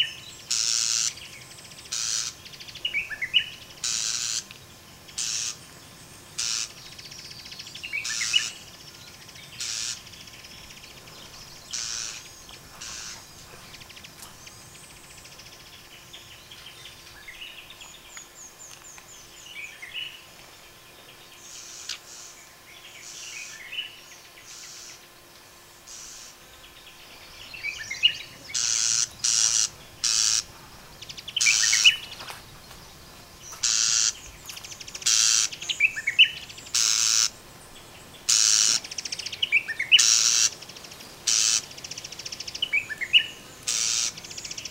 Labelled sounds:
Common Newtonia (Newtonia brunneicauda)
- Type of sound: song
- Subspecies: brunneicauda
- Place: Parc Mosa, Ifaty, Toliara, Madagascar
- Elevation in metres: 20
- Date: 2013-12-27 10:00